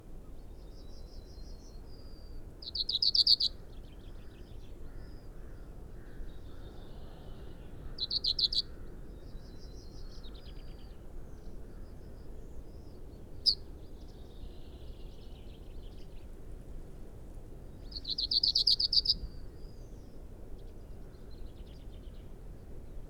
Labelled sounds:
Yellowhammer (Emberiza citrinella)
- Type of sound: call, song
- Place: Ryedale District (near West Heslerton), North Yorkshire, England, United Kingdom
- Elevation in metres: 160
- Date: 2016-02-23 07:59
- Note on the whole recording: Yellowhammer song and call ... not filtered ... parabolic ... background noise